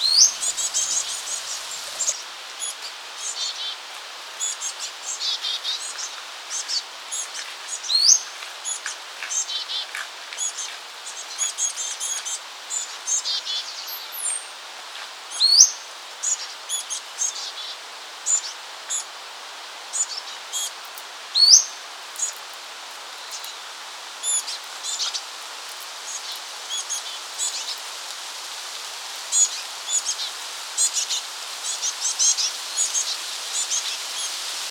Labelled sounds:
Black-capped Chickadee (Poecile atricapillus)
- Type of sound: call